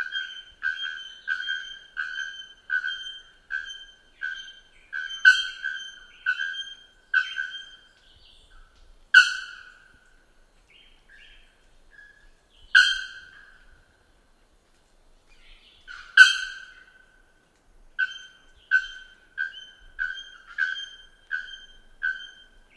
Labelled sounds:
Bare-throated Bellbird (Procnias nudicollis)
- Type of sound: song